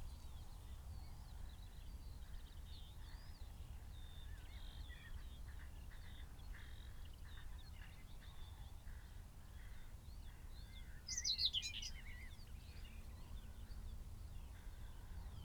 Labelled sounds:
Common Whitethroat (Curruca communis)
- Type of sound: song